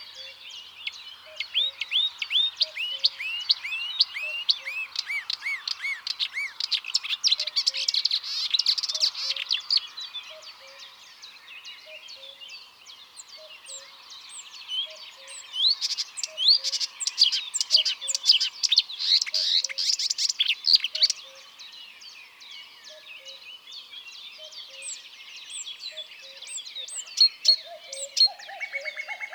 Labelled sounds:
Marsh Warbler (Acrocephalus palustris)